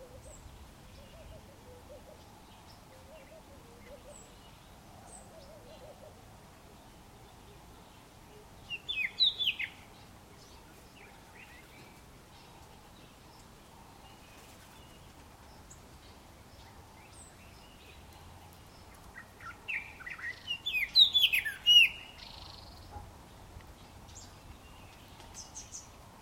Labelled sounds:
Cape Rock Thrush (Monticola rupestris)
- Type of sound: song